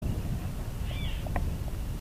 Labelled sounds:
Chestnut-bellied Cotinga (Doliornis remseni)
- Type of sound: call
- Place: Paramo Bordoncillo Santiago, Putumayo, Colombia
- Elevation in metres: 3200
- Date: 2016-01-21 11:00